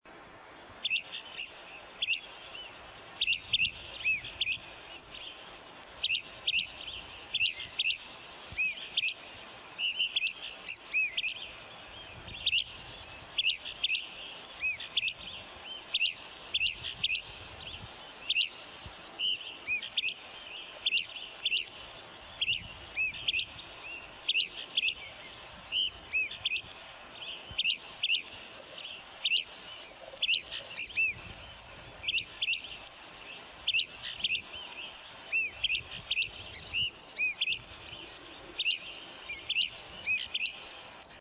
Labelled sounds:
Chilean Elaenia (Elaenia chilensis)
- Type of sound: song
- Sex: female, male
- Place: Lago Paimún, Huiliches, Neuquén, Argentina
- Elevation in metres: 950
- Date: 1999-02-04 12:00
- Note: Songs of 2-3 elaenias perched in low Ñire trees. One had a less conspicuous white crown patch